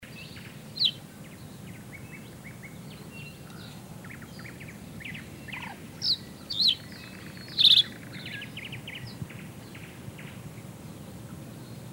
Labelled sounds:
Common Reed Bunting (Emberiza schoeniclus)
- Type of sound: song
- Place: Porsemosen, Denmark
- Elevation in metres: 10
- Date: 1982-05-14